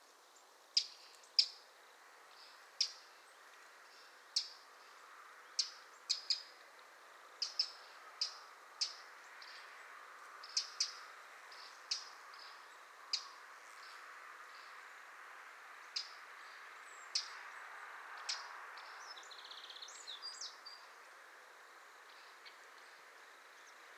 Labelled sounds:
Eurasian Wren (Troglodytes troglodytes)